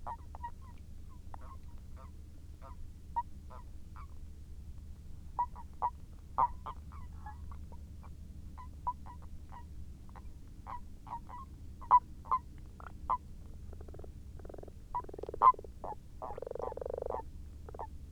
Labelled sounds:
Common Toad (Bufo bufo)
- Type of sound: advertisement call